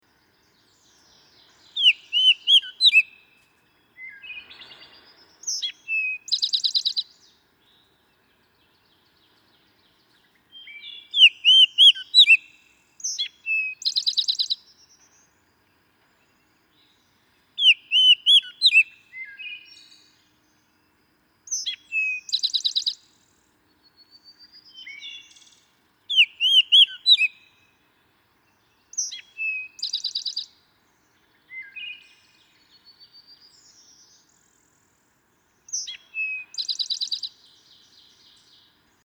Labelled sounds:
Baltimore Oriole (Icterus galbula)
- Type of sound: song
- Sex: male
- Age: adult
- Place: Hudson (near Nashua), Hillsborough County, New Hampshire, United States
- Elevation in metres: 70
- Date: 2020-05-20 07:30